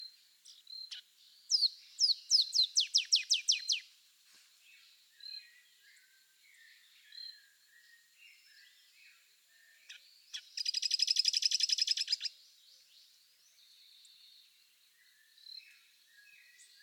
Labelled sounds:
White-throated Towhee (Melozone albicollis)
- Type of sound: song
- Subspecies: albicollis
- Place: San Agustín Etla, San Pablo Etla, Oaxaca, Mexico
- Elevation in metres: 1700
- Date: 2021-06-08 08:00